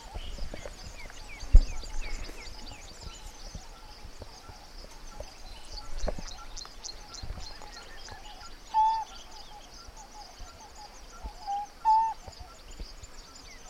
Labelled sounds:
Vieillot's Barbet (Lybius vieilloti)
- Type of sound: song
- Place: Mole National Park, Ghana
- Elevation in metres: 460
- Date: 2013-09-23 14:39